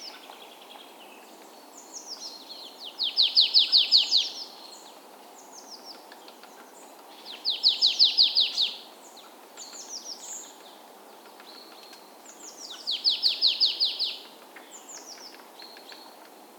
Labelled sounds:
Marsh Tit (Poecile palustris)
- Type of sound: song